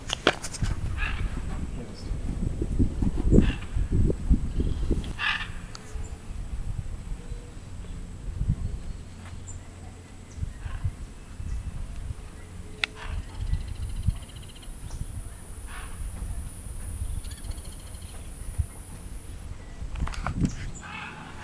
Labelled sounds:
Scarlet Macaw (Ara macao)
- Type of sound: call
- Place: Cerro Lodge, Tarcoles, Puntarenas, Costa Rica
- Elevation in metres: 20
- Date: 2020-03-01 16:30